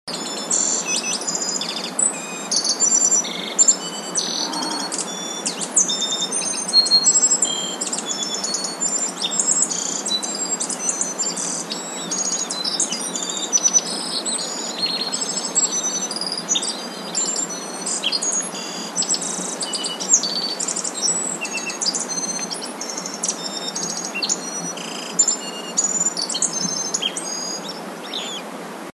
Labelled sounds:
Andean Solitaire (Myadestes ralloides)
- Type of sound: song
- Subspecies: ralloides
- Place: Siberia, Santa Cruz, Bolivia
- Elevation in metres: 2300
- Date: 1996-10-14 7:54
- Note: At between 2200 and 2500 m